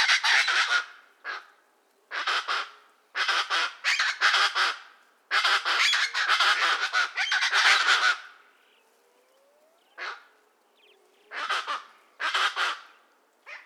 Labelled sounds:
Chaco Chachalaca (Ortalis canicollis)